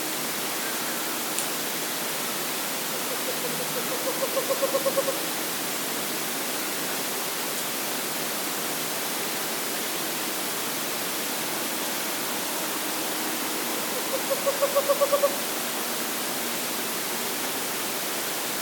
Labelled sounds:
Western Screech Owl (Megascops kennicottii)
- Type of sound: call